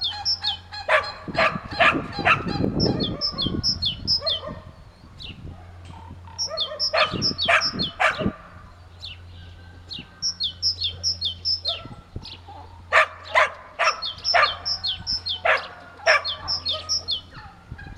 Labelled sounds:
Great Tit (Parus major)
- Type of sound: song